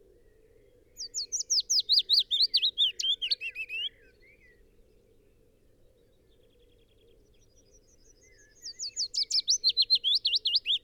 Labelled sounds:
Willow Warbler (Phylloscopus trochilus)
- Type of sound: song